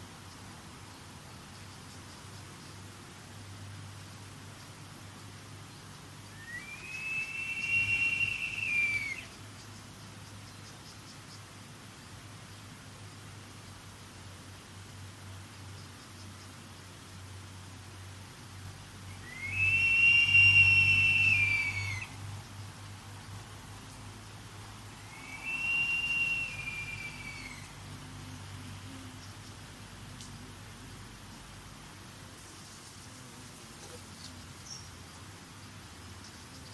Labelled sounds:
European Honey Buzzard (Pernis apivorus)
- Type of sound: call